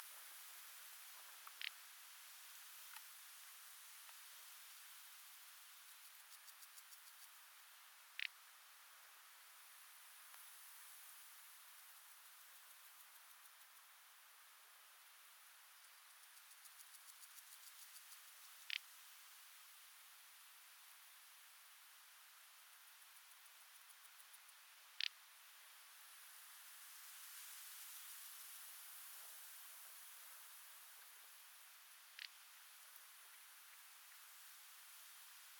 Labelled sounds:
Little Bustard (Tetrax tetrax)
- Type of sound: song
- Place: Albatàrrec, Lleida, Catalonia, Spain
- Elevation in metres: 150
- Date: 2019-05-18 17:00